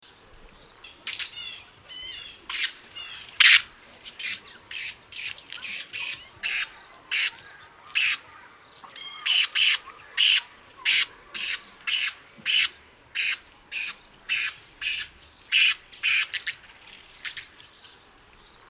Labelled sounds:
Black-winged Lovebird (Agapornis taranta)
- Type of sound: call
- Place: Simbo Resort, Lake Langano, Ethiopia
- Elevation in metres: 1600
- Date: 2014-12-27 17:00
- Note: calls from a pair of birds perched in a small tree in dense scrub at the base of a tall cliff